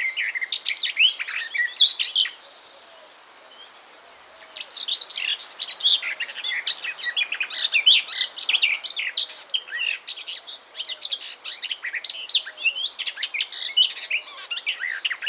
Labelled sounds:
Garden Warbler (Sylvia borin)
- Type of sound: song